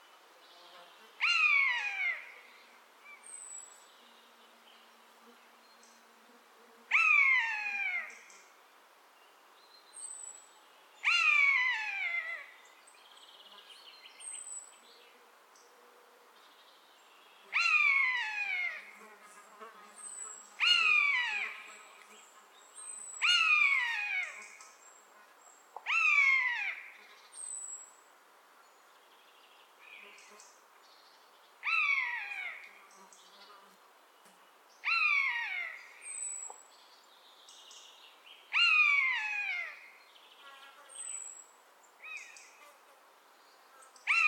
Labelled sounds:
Common Buzzard (Buteo buteo)
- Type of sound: alarm call